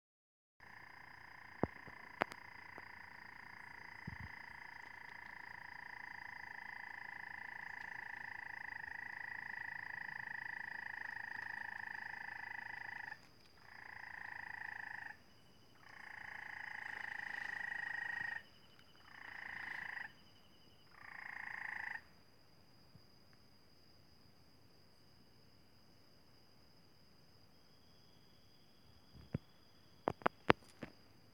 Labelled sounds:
Stiles's Tapaculo (Scytalopus stilesi)
- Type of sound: song
- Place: RNA Arrierito Antioqueño, Anorí, Antioquia, Colombia
- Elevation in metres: 1800
- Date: 2016-09-28 09:00